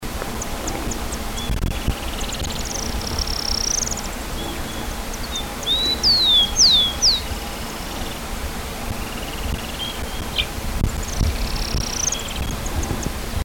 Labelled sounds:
Cream-winged Cinclodes (Cinclodes albiventris)
- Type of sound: song
- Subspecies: riojanus
- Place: La Rioja: near Tres Piedras, Serranías del Famatina, Argentina
- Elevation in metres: 3140
- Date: 2019-11-03 06:15
- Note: All 3 recordings from this date probably of the same individual